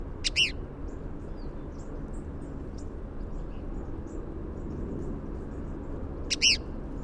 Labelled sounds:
Cassin's Kingbird (Tyrannus vociferans)
- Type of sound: call
- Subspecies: vociferans
- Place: Mx, Distrito Federal, Xochimilco, Mexico
- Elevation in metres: 2200
- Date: 2015-11-14 09:30